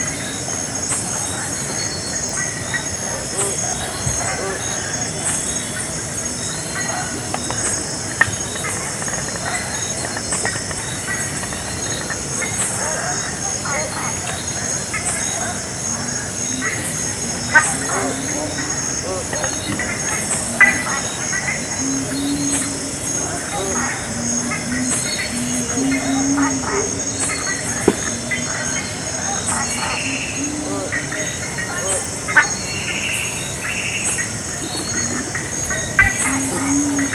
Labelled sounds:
Nocturnal Curassow (Nothocrax urumutum)
- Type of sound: song